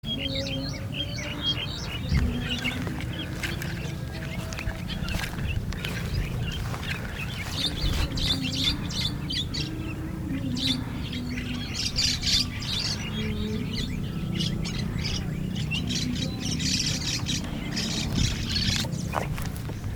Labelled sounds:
Vinous-breasted Starling (Acridotheres burmannicus)
- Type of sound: call
- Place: Natural Heritage Area Trang, Diên Khánh, Khánh Hòa, Vietnam
- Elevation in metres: 10
- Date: 2016-01-02 08:30